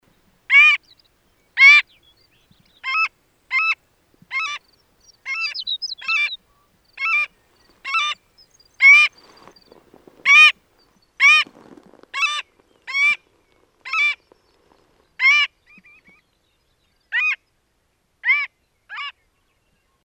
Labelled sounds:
Marbled Godwit (Limosa fedoa)
- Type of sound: call
- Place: Bowdoin National Wildlife Refuge, Phillips Co., Montana, United States
- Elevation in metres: 600
- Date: 2014-06-06 08:40
- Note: probably mildly agitated at my presence, but it did not last long; different from agitated pair recorded earlier today short-grass prairie